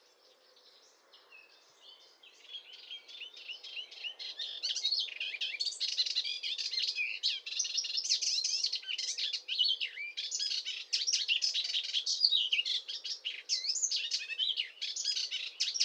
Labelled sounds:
Melodious Warbler (Hippolais polyglotta)
- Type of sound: song
- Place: Davron, Yvelines, Île-de-France, France
- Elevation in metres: 110
- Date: 2020-05-02 07:00